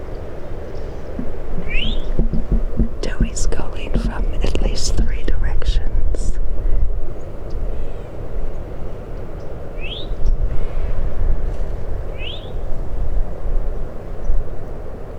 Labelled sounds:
Eastern Towhee (Pipilo erythrophthalmus)
- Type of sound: call